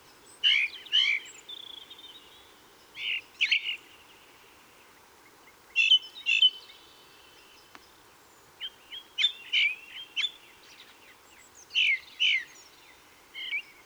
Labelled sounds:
Ring Ouzel (Turdus torquatus)
- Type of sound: song